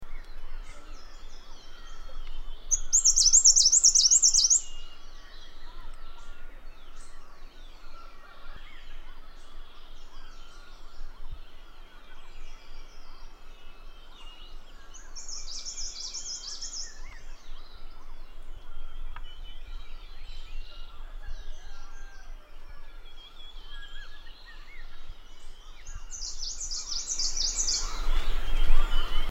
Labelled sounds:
Blyth's Leaf Warbler (Phylloscopus reguloides)
- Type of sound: song
- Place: Eaglenest Wildlife Sanctuary, Arunachal Pradesh, India
- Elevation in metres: 2150
- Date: 2011-04-17 08:00